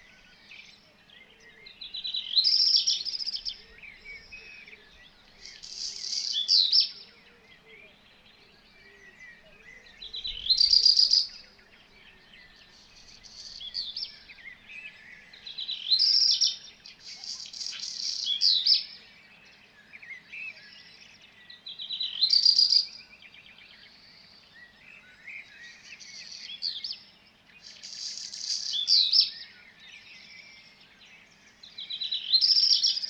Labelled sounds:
Black Redstart (Phoenicurus ochruros)
- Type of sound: song